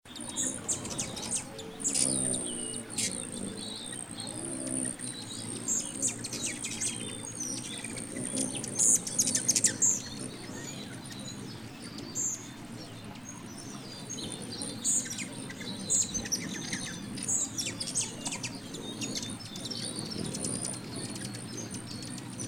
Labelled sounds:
Rufous Hummingbird (Selasphorus rufus)
- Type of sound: call
- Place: Portal, Arizona, United States
- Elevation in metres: 1400
- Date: 2011-07-20 09:50
- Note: two adult males and a young male; some filtering